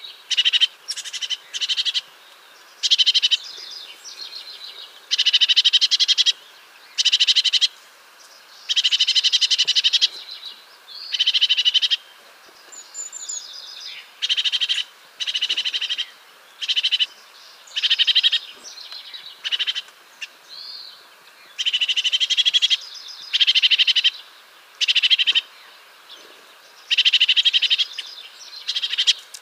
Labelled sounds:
Oak Titmouse (Baeolophus inornatus)